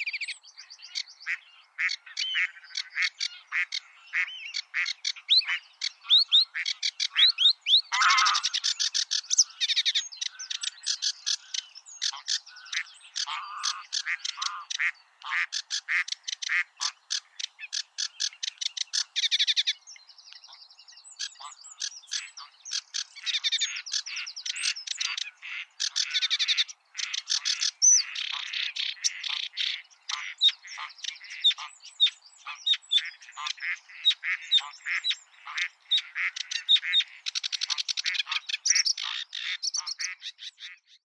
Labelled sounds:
Sedge Warbler (Acrocephalus schoenobaenus)
- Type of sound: song